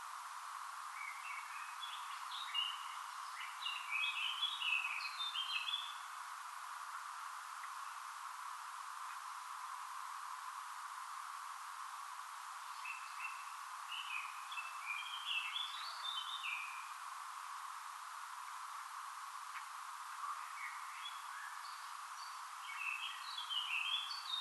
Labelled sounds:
Eurasian Blackcap (Sylvia atricapilla)
- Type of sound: song